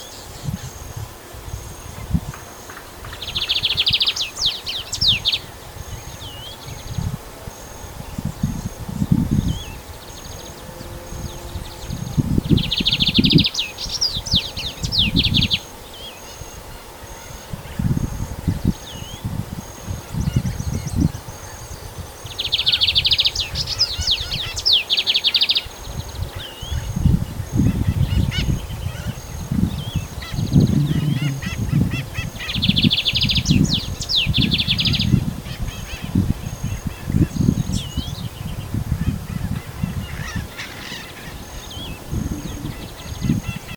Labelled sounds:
Lined Seedeater (Sporophila lineola)
- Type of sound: song